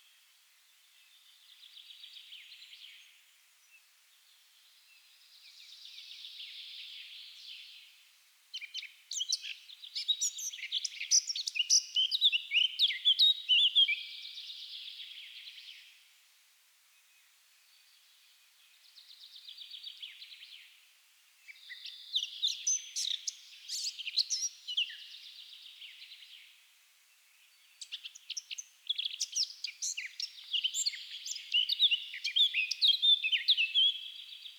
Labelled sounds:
Eurasian Blackcap (Sylvia atricapilla)
- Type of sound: song